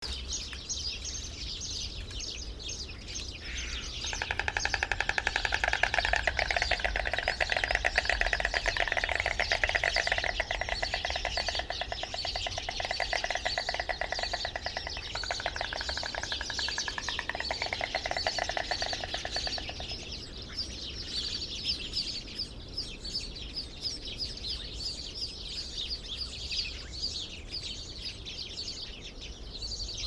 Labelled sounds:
White Stork (Ciconia ciconia)
- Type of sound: drumming
- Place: Monroy, Cáceres, Spain
- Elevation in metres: 420
- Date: 2012-03-30 14:30